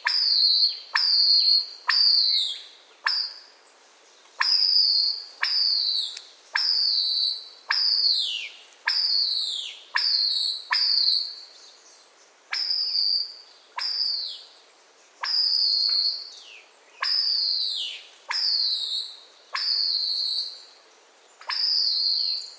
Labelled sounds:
Superb Lyrebird (Menura novaehollandiae)
- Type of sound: song